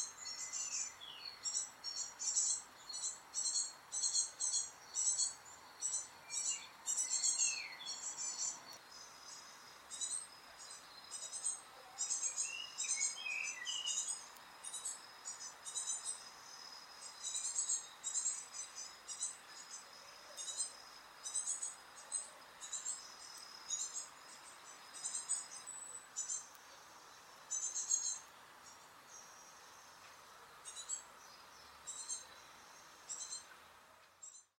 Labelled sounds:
Great Tit (Parus major)
- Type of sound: begging call